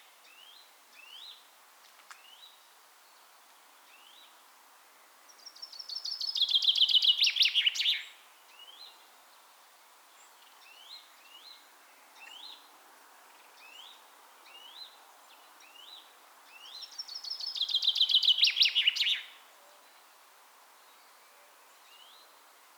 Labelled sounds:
Common Chaffinch (Fringilla coelebs)
- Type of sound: song